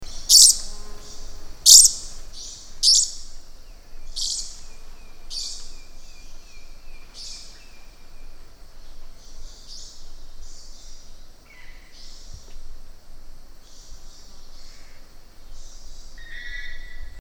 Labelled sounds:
Cardinal Lory (Pseudeos cardinalis)
- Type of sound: flight call
- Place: Isabel Island - 500m sw of Tiratonga village, Solomon Islands
- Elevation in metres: 550
- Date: 2015-09-22 08:22